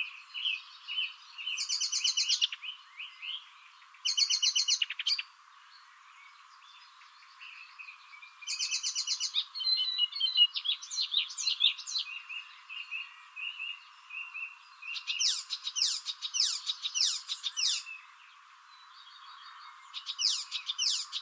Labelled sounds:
Icterine Warbler (Hippolais icterina)
- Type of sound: song